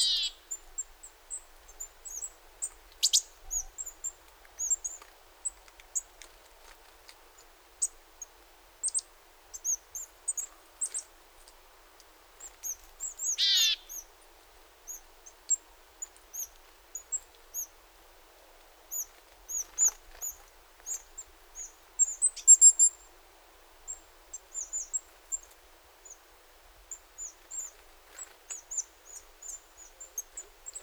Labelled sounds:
Willow Tit (Poecile montanus)
- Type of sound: call